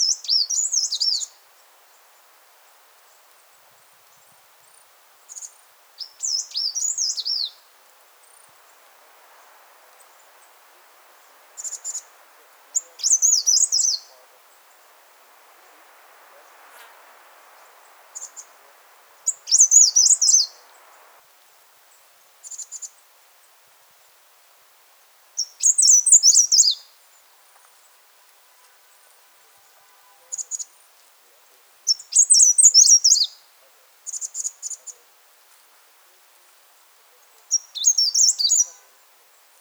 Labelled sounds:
Grey-hooded Warbler (Phylloscopus xanthoschistos)
- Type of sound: song